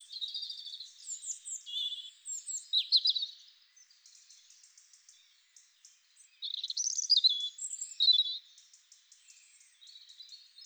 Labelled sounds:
European Robin (Erithacus rubecula)
- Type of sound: imitation, song
- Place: F44 - LA-CHAPELLE-SUR-ERDRE, center, France
- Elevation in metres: 30
- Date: 2024-01-04 08:24
- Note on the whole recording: mimicry